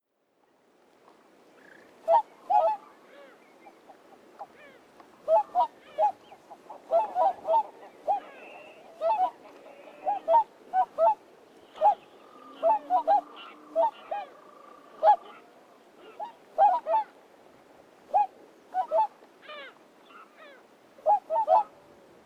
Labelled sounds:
Whooper Swan (Cygnus cygnus)
- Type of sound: call
- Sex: female, male
- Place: Zhanteke lake, Aqmola province, Kazakhstan
- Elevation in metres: 340
- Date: 2013-05-14 06:30
- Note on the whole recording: calls of pair